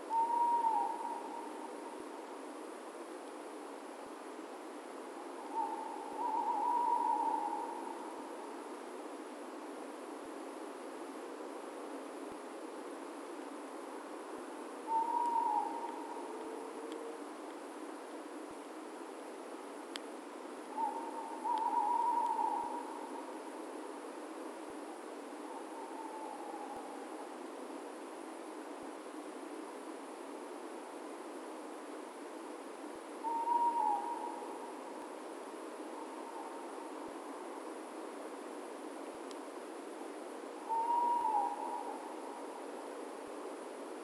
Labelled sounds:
Tawny Owl (Strix aluco)